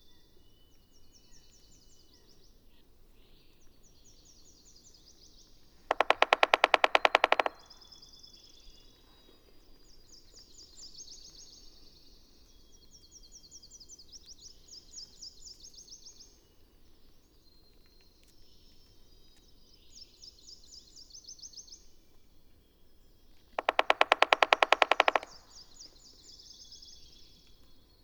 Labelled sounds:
American Three-toed Woodpecker (Picoides dorsalis)
- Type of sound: drumming